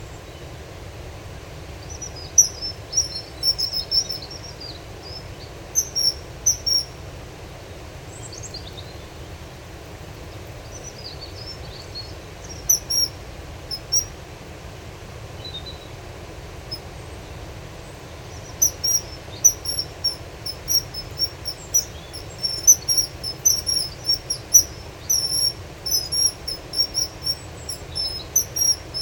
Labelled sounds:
Common Kingfisher (Alcedo atthis)
- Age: adult
- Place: Ireland (near Cork), Cork City, County Cork, Ireland
- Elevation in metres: 0
- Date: 2021-03-23 08:00
- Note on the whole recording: audiomoth probably nesting in area, two birds at times